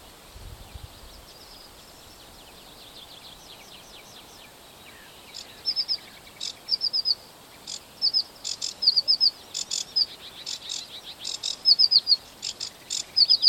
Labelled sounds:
Sedge Warbler (Acrocephalus schoenobaenus)
- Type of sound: song